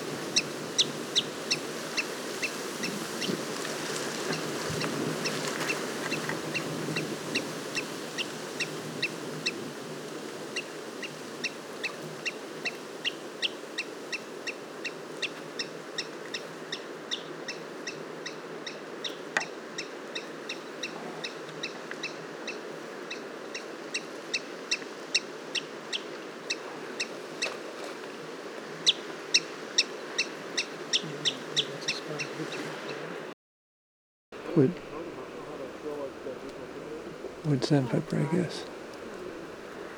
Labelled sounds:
Green Sandpiper (Tringa ochropus)
- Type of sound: alarm call